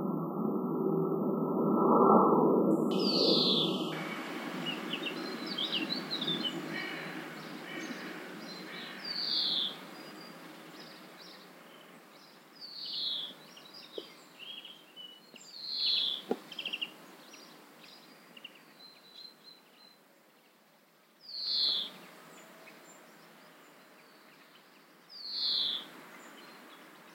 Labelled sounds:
European Greenfinch (Chloris chloris)